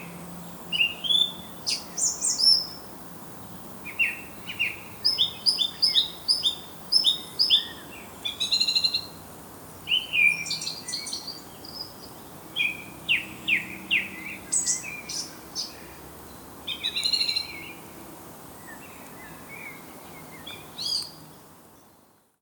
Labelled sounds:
Song Thrush (Turdus philomelos)
- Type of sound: song